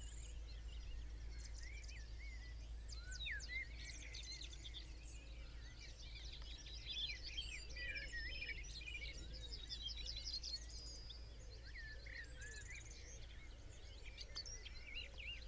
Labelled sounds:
Yellowhammer (Emberiza citrinella)